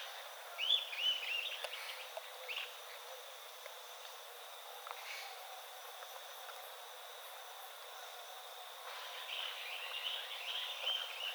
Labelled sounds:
Yungas Tyrannulet (Phyllomyias weedeni)